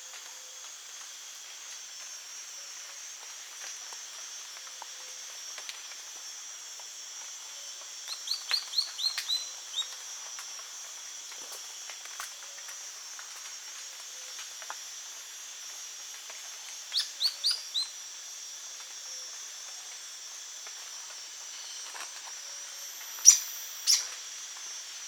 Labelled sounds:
Black-tailed Leaftosser (Sclerurus caudacutus)
- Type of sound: call